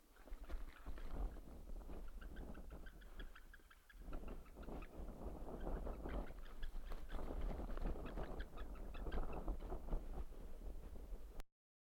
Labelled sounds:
White-tailed Eagle (Haliaeetus albicilla)
- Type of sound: alarm call
- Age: adult
- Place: Highland Council, Scotland, United Kingdom
- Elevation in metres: 120
- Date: 2021-05-12 12:30